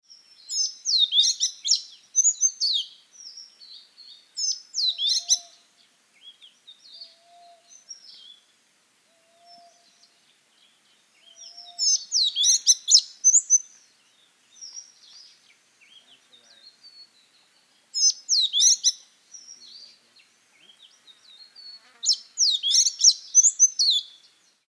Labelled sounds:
Madagascar Magpie-Robin (Copsychus albospecularis)
- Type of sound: song
- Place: Ifaty, Moosa park, Madagascar
- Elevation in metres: 10
- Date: 2019-08-05